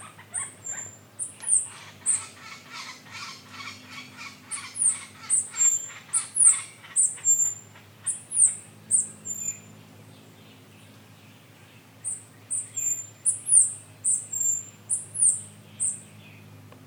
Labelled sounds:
Puerto Rican Spindalis (Spindalis portoricensis)
- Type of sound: song